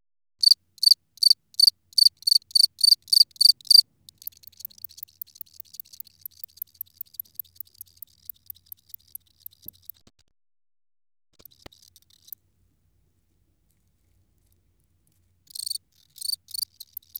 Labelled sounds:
Field Cricket (Gryllus campestris)
- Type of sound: courtship song